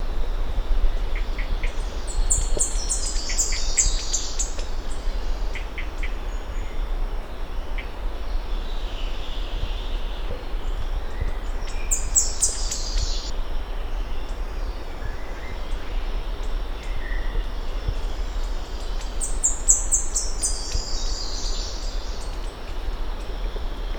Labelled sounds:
Spectacled Tetraka (Xanthomixis zosterops)
- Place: Antsirabe, Sambava, Antsiranana Province, Madagascar
- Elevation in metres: 1200
- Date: 2020-10-22 10:18